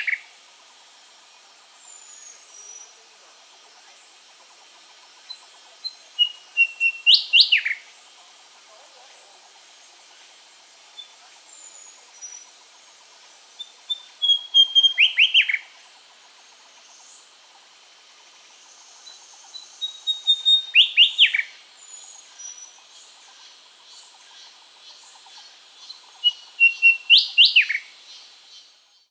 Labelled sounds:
Grey-bellied Tesia (Tesia cyaniventer)
- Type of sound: song